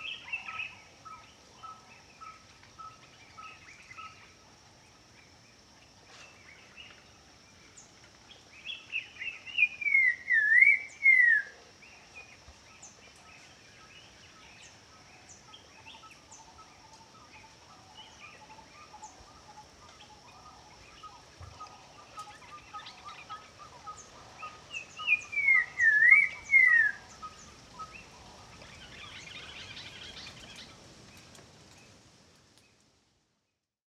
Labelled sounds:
Black-crowned Tchagra (Tchagra senegalus)
- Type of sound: song